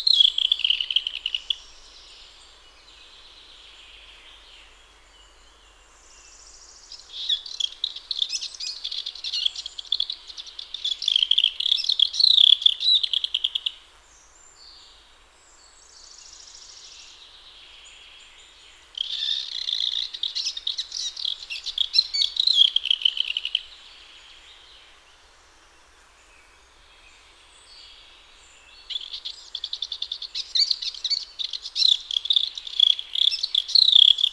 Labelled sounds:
Garden Warbler (Sylvia borin)
- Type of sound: song